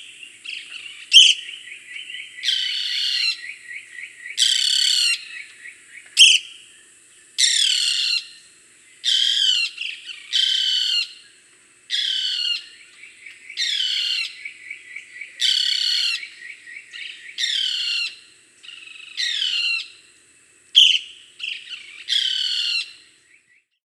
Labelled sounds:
Boat-billed Flycatcher (Megarynchus pitangua)
- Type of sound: call